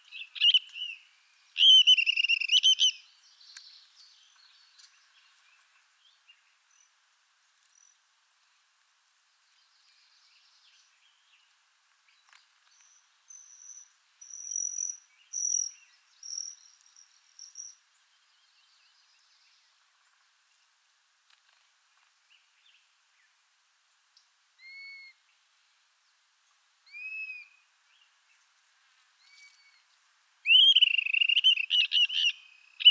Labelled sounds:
Dusky-capped Flycatcher (Myiarchus tuberculifer)